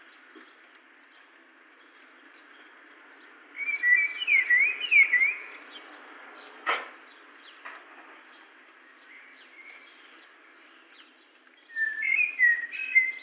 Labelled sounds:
Common Blackbird (Turdus merula)
- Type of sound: song